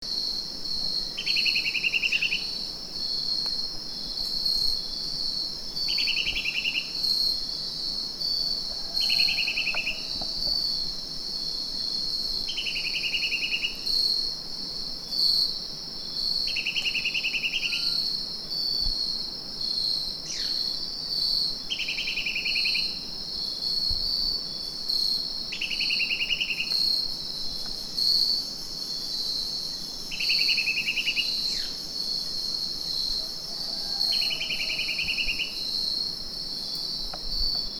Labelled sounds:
Trilling Gnatwren (Ramphocaenus melanurus)
- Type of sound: song
- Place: Santa Cruz Cabrália, Bahia, Brazil
- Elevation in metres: 130
- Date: 2014-05-31 06:30
- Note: FCF01025 - Fonoteca Casa da Floresta